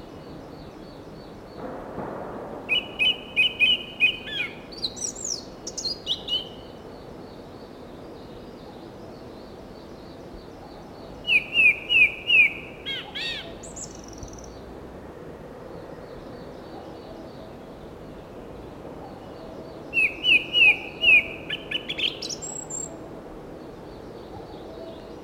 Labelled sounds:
Song Thrush (Turdus philomelos)
- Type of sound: song